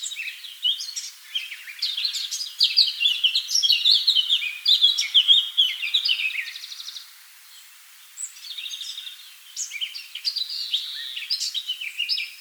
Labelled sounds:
Eurasian Blackcap (Sylvia atricapilla)
- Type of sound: song